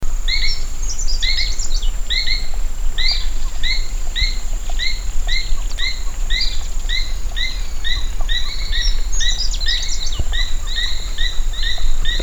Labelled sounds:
Madagascar Flufftail (Sarothrura insularis)
- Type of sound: song
- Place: Bemanevika, Bealanana District, Mahajanga Province, Madagascar
- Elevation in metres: 1600
- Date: 2020-12-03 09:55